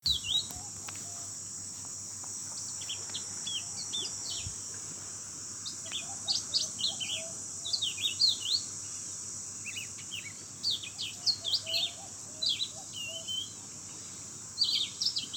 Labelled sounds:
Lemon-bellied Flyrobin (Microeca flavigaster)
- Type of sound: song
- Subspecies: flavigaster
- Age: adult
- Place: Nightcliff, Darwin Municipality, Northern Territory, Australia
- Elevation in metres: 10
- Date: 2021-11-24 05:59